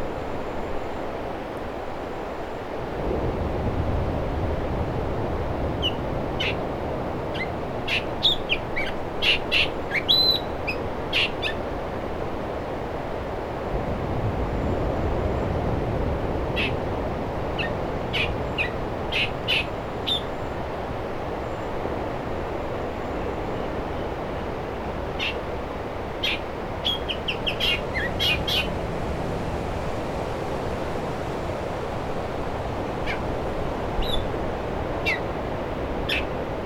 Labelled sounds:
Cook Reed Warbler (Acrocephalus kerearako)
- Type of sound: song